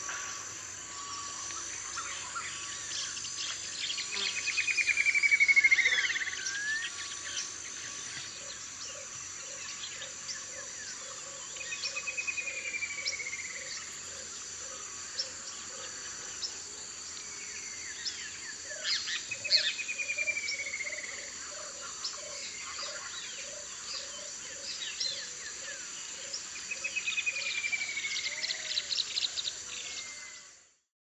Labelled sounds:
Straight-billed Woodcreeper (Dendroplex picus)
- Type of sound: song